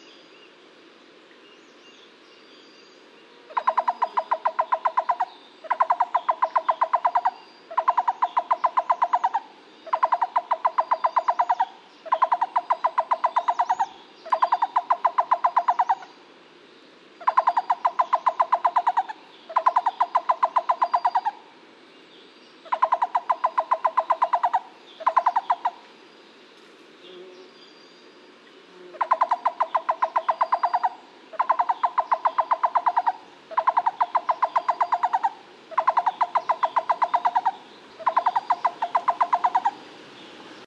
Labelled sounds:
Chinese Barbet (Psilopogon faber)
- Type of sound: song